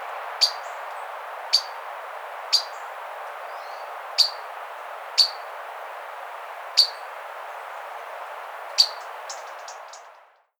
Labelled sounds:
Streaked Tuftedcheek (Pseudocolaptes boissonneautii)
- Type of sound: call
- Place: Guango Lodge, Napo, Ecuador
- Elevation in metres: 2700
- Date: 2017-09-14 09:30